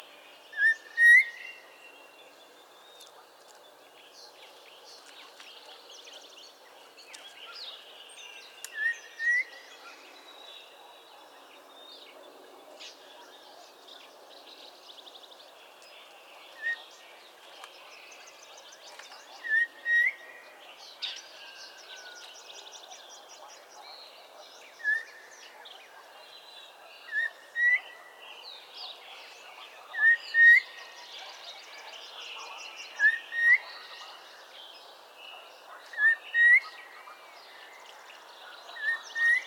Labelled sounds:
Audubon's Oriole (Icterus graduacauda)
- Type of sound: subsong
- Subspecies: dickeyae
- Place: San Pablo Etla, Oaxaca, Mexico
- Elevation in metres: 1700
- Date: 2021-04-09 08:00